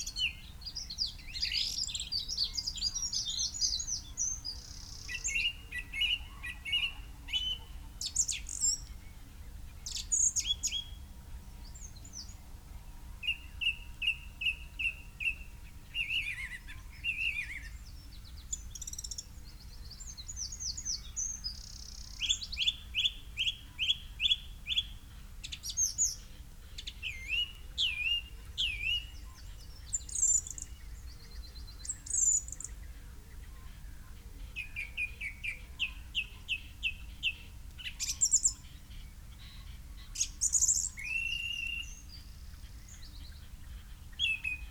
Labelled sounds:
Song Thrush (Turdus philomelos)
- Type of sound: song